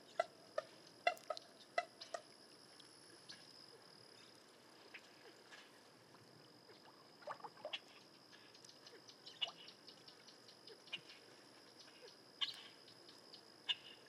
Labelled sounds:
American Coot (Fulica americana)